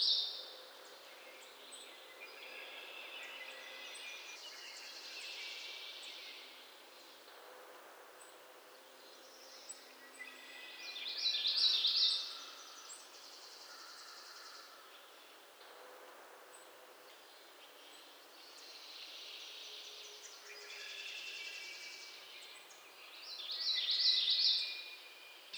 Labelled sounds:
Common Yellowthroat (Geothlypis trichas)
- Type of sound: song